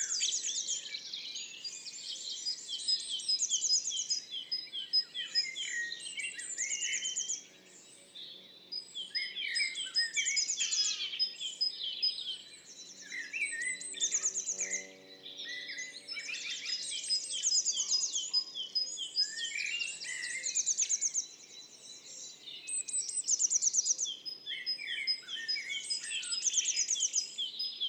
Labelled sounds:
Great Tit (Parus major)
- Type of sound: song